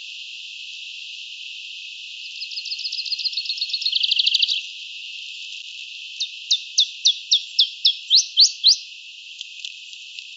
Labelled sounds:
Iberian Chiffchaff (Phylloscopus ibericus)
- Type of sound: Song